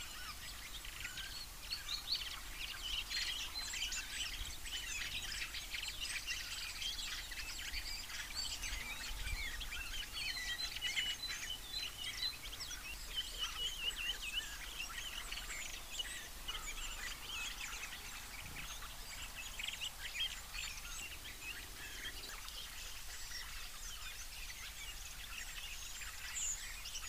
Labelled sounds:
Redwing (Turdus iliacus)